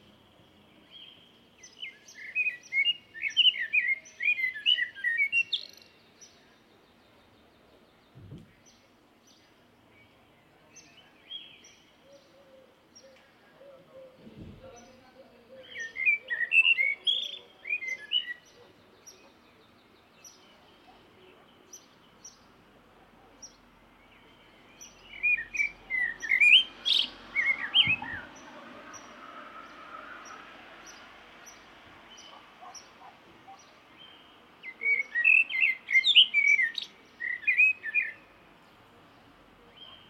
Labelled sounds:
Common Blackbird (Turdus merula)
- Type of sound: song